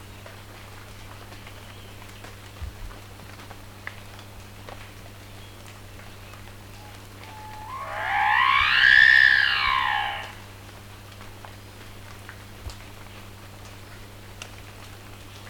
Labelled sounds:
Wattled Guan (Aburria aburri)
- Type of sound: song